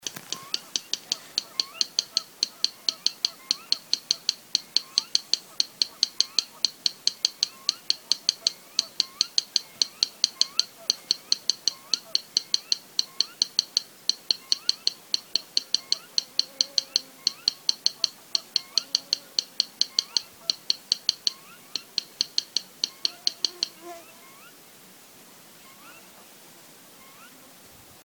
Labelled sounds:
Yellow Rail (Coturnicops noveboracensis)
- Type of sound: song
- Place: Between Dog Lake and Newburn Lake, Saskatchewan, Canada
- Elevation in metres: 550
- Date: 2013-06-05 21:25
- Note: Ticking; recorded on iPhone internal mic